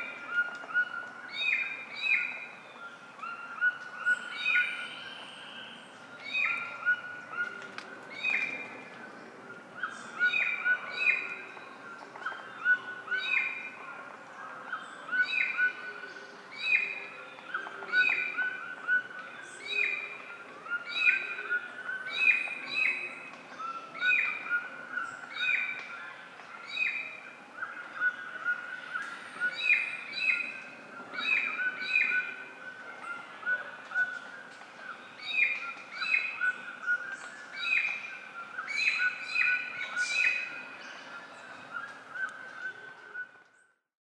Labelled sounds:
Hauxwell's Thrush (Turdus hauxwelli)
- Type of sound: call